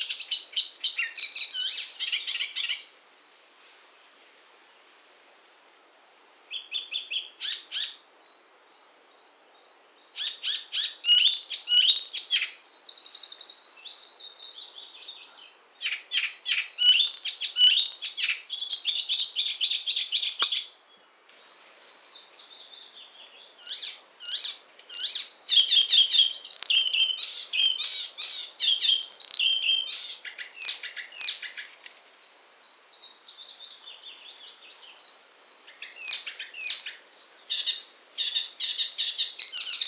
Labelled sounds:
Icterine Warbler (Hippolais icterina)